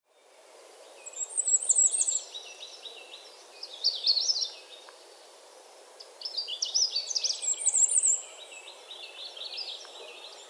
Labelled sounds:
Bay-breasted Warbler (Setophaga castanea)
- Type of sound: song
- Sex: male
- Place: Tourbières de Saint-Just-de-Bretenières, Montmagny, Québec, Canada
- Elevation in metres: 360
- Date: 2017-05-21 07:12
- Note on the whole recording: Male singing from small tree at forest edge. Habitat: mature coniferous forest, shrubland